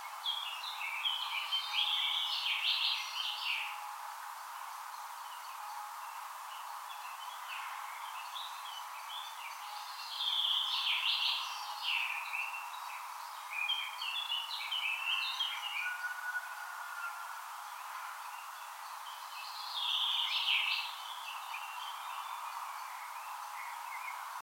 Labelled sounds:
Eurasian Blackcap (Sylvia atricapilla)
- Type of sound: song